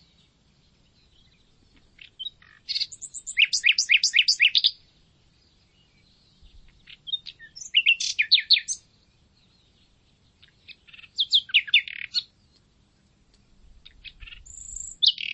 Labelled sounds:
Common Nightingale (Luscinia megarhynchos)
- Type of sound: song